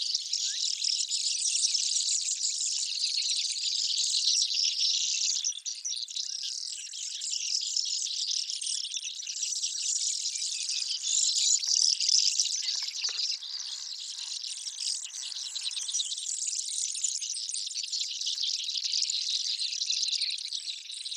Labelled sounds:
Brewer's Sparrow (Spizella breweri)